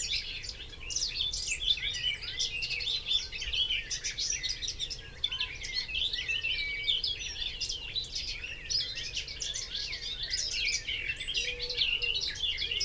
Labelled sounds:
Garden Warbler (Sylvia borin)
- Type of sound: song